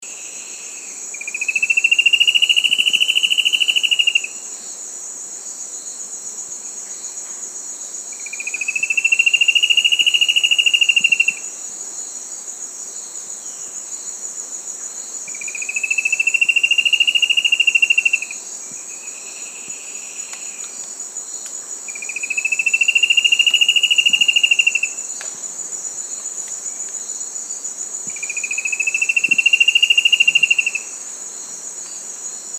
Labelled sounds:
Humaita Antbird (Myrmelastes humaythae)
- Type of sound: song
- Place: Rio Madeira left margin, Porto Velho, Rondônia, Brazil
- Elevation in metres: 100
- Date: 2012-09-14 08:22